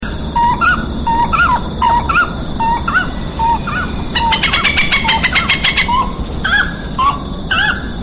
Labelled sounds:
Grey-cowled Wood Rail (Aramides cajaneus)
- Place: Setor Jaó - Goiânia, Goiás, Brazil
- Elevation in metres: 710
- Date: 2009-07-24 06:45